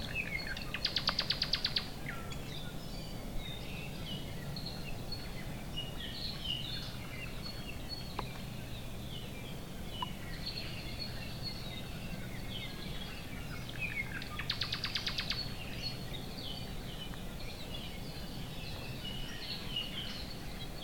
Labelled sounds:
Hawaii Akepa (Loxops coccineus)
- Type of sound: song